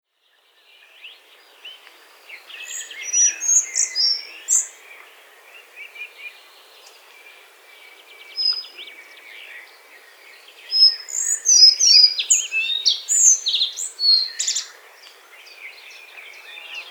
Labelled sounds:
Collared Flycatcher (Ficedula albicollis)
- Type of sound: song
- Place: Naturpark Stromberg-Heuchelberg, Baden-Württemberg, Germany
- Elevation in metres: 360
- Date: 2014-05-04
- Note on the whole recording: Late afternoon